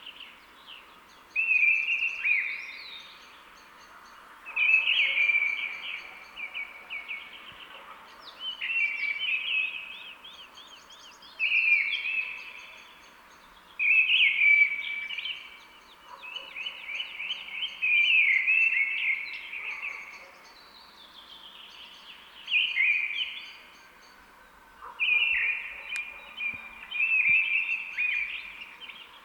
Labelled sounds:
Mistle Thrush (Turdus viscivorus)
- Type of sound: song